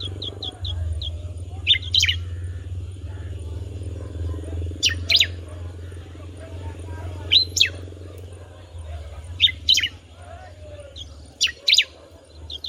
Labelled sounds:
Bristled Grassbird (Schoenicola striatus)